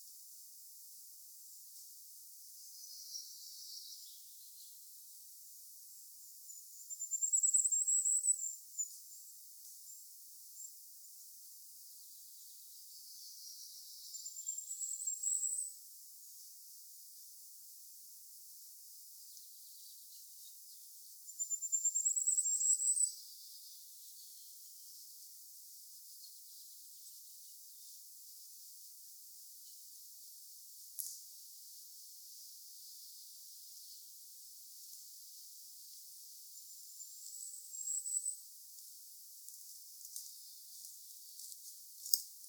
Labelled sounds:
Common Firecrest (Regulus ignicapilla)
- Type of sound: song